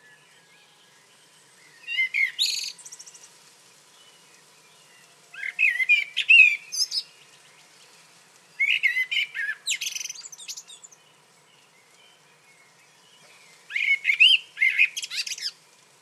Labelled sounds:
Common Blackbird (Turdus merula)
- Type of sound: song